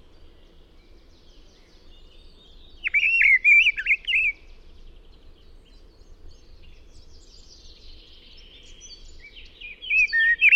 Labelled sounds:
Mistle Thrush (Turdus viscivorus)
- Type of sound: song